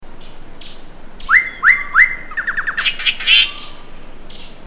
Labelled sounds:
Fülleborn's Boubou (Laniarius fuelleborni)
- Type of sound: call
- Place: Uruti, Udzungwa Mts., Tanzania
- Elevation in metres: 1000
- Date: 2017-10-03 09:09